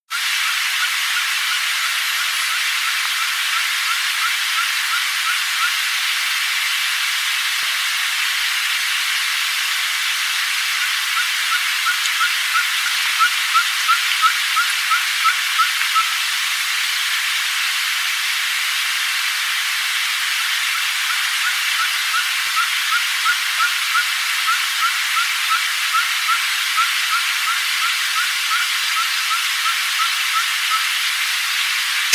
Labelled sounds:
Ferruginous Pygmy Owl (Glaucidium brasilianum)
- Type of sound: song
- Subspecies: cactorum
- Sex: male
- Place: Organ Pipe Cactus National Monument, Pima County, Arizona, United States
- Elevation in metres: 500
- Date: 2015-03-14 19:00
- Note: Bird detected during officially permitted callback surveys. Undisclosed location within the park. Amplification, low and high pass filters used in Audacity. Same individual as XC287904, XC289240, XC289242, and XC289243